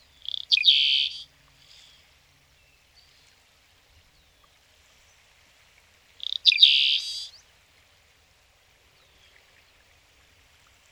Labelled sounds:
Seaside Sparrow (Ammospiza maritima)
- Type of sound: song